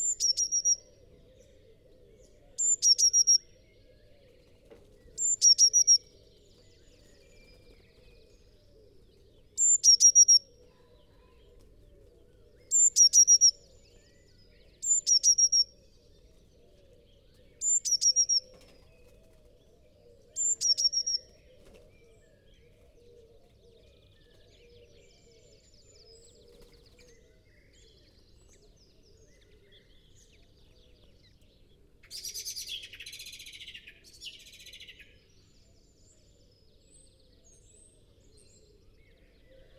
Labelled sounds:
Eurasian Blue Tit (Cyanistes caeruleus)